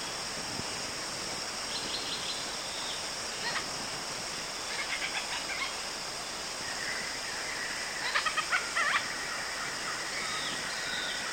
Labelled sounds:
Austen's Brown Hornbill (Anorrhinus austeni)
- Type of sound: call